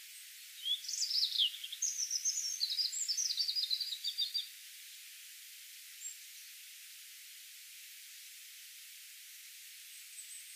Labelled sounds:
European Robin (Erithacus rubecula)
- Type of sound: song